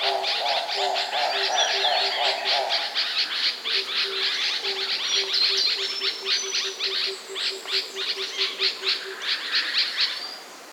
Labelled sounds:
Livingstone's Turaco (Tauraco livingstonii)
- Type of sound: song